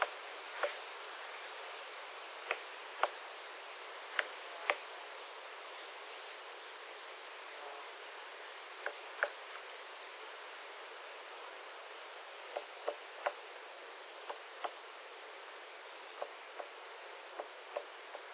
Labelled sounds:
Black Woodpecker (Dryocopus martius)
- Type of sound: call